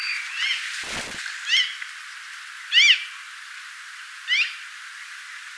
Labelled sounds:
Western Marsh Harrier (Circus aeruginosus)
- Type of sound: call, song
- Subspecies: aeruginosus
- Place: Germany Karower Teiche, Berlin, Germany
- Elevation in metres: 50
- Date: 2013-04-08 19:22